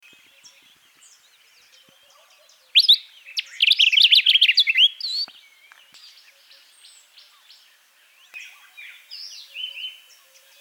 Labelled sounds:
Sombre Greenbul (Andropadus importunus)
- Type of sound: song
- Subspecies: oleaginus
- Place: Mkhuze Game Reserve, Kwazulu-Natal, South Africa
- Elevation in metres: 120
- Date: 2019-11-06 06:26